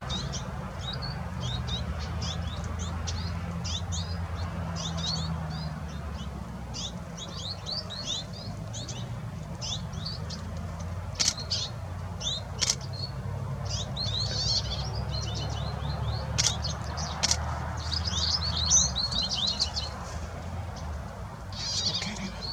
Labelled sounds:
Red-billed Firefinch (Lagonosticta senegala)
- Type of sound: song
- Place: Djanet, Wilaya d'Illizi, Algeria
- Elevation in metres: 1000
- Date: 2018-12-08 08:38